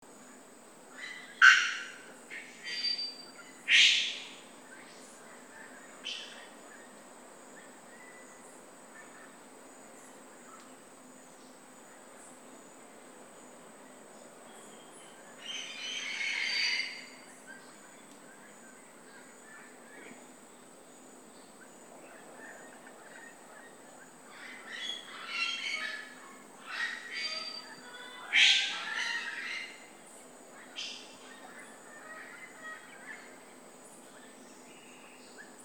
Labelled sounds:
Three-wattled Bellbird (Procnias tricarunculatus)
- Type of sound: call
- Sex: male
- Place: Yard, Boca del Drago, Isla Colon, Bocas del Toro, Panama
- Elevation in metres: 10
- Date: 2019-09-21 09:30
- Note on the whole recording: Some background vocalizations of other species was lessened. Tropical lowland forest of Bocas archipelago. Adult male lekking. Procnias tricarunculatus come to Isla Colon typically in late May / early June and sometimes persist until early December. They migrate here from higher elevations for the purpose of nesting. We see many males but have only observed 3 females since living here for 12 years. A lek usually consists of 3 birds. They ave been using trees over our driveway for 5 months